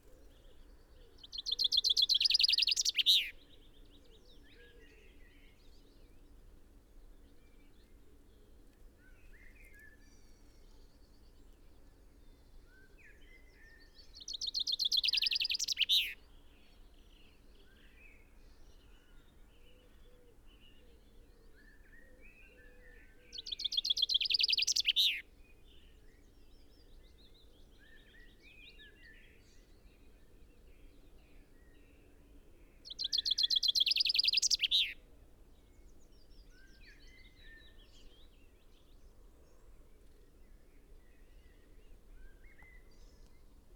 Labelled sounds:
Common Chaffinch (Fringilla coelebs)
- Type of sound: song